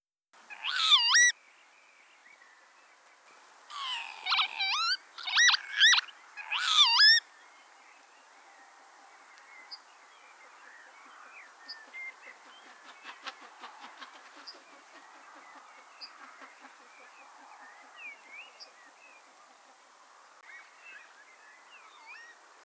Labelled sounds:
Northern Lapwing (Vanellus vanellus)
- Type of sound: flight call
- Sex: female, male
- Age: adult
- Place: Kiesgrube Thaining, Landsberg am Lech, Oberbayern, Bayern, Germany
- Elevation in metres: 700
- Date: 2021-04-20 18:41
- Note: Two Lapwings passing through. The male sudenly starts a mating flight and call. Years ago, many Northern Lapwings used to breed in the fields east of the gravel pit